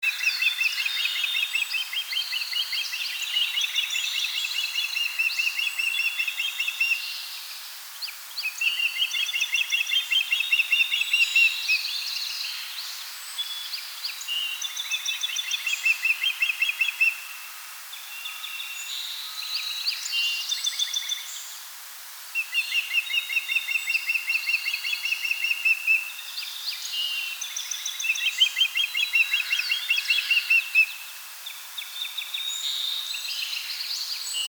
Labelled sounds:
Western Osprey (Pandion haliaetus)
- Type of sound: call
- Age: adult
- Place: Kelley Point Park, North Portland, Multnomah County, Oregon, United States
- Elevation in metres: 10
- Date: 2020-04-10 11:45